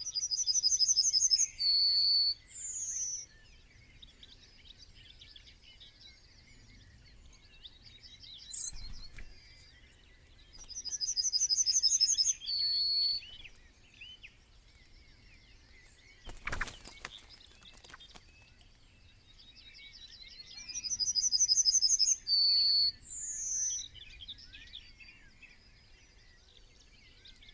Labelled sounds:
Yellowhammer (Emberiza citrinella)